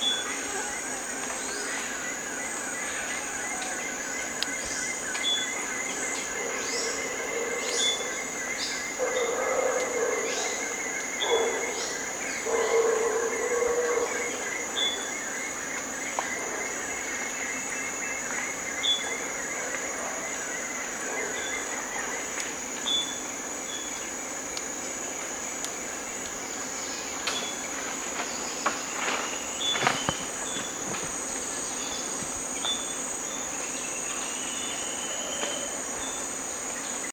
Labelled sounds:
Fiery-capped Manakin (Machaeropterus pyrocephalus)
- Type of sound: song